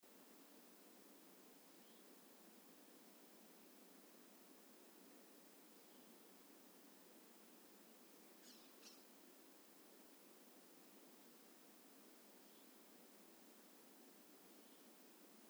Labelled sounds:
Blossom-headed Parakeet (Psittacula roseata)
- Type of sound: song
- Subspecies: juneae
- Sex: female
- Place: near Saw (on road to Chauk), Myanmar
- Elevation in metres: 500
- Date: 2014-12-08 09:11
- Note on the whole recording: Same female as XC208890, singing from top of canopy